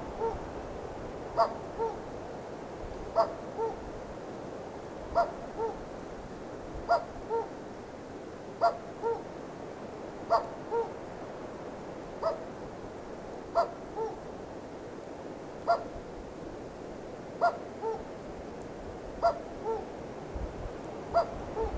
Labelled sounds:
Common Cuckoo (Cuculus canorus)
- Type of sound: song